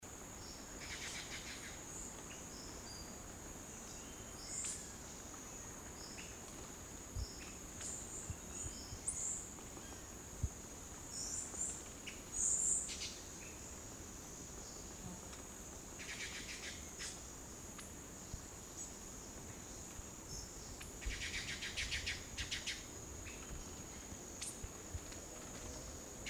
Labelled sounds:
Ochre-breasted Tanager (Chlorothraupis stolzmanni)
- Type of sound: call
- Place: 2.7km E Alto Tambo, Esmeraldas, Ecuador
- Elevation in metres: 890
- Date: 1997-07-29 10:00
- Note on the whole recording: Natural vocalizations from a mixed flock about 5-15m up